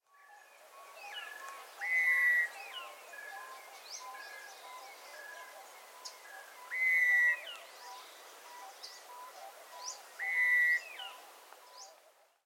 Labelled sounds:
Brubru (Nilaus afer)
- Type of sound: call
- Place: Wurokang, Kiang Central, Lower River, Gambia
- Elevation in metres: 20
- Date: 2014-01-29 07:00